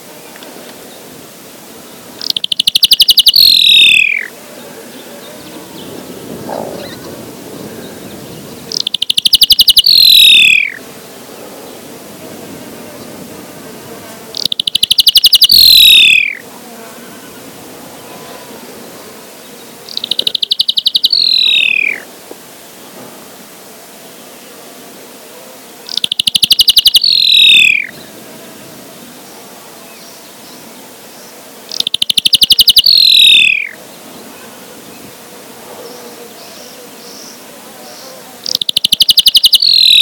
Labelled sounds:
African Rock Pipit (Anthus crenatus)